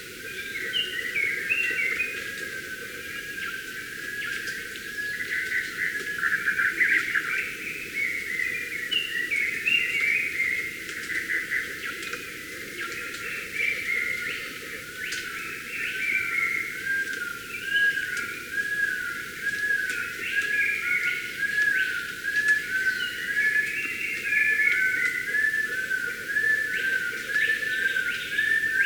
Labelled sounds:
Barred Long-tailed Cuckoo (Cercococcyx montanus)
- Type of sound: song